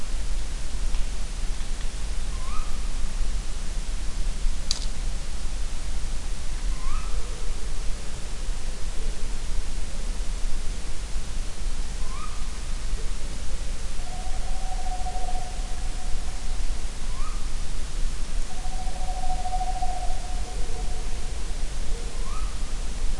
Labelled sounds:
Tawny Owl (Strix aluco)
- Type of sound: call, duet
- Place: Wałcz (near Zdbice), Powiat wałecki, Zachodniopomorskie, Poland
- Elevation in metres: 110
- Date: 2023-02-05 18:52